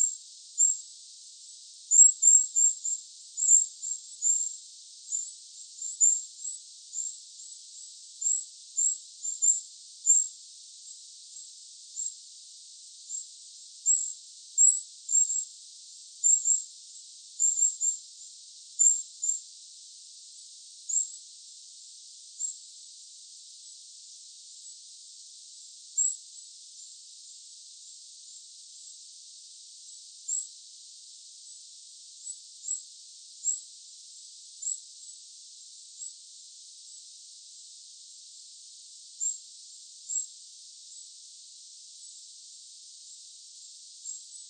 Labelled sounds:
Goldcrest (Regulus regulus)
- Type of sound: call